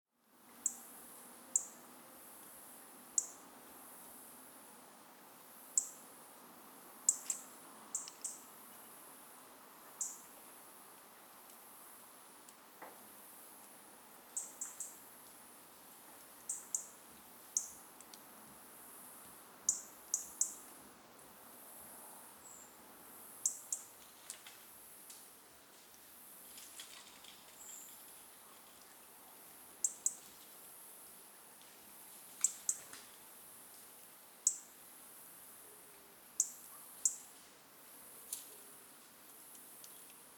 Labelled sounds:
European Robin (Erithacus rubecula)
- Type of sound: call
- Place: L'âne qui vole (near Cordes-sur-Ciel), Tarn, Occitanie, France
- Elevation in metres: 180
- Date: 2022-09-11 20:20